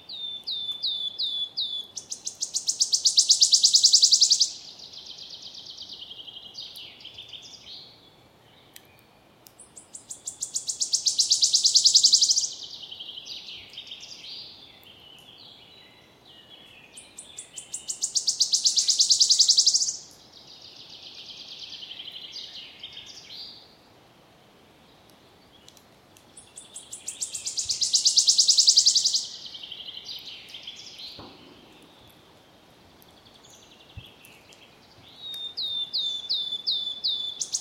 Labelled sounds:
Wood Warbler (Phylloscopus sibilatrix)
- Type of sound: song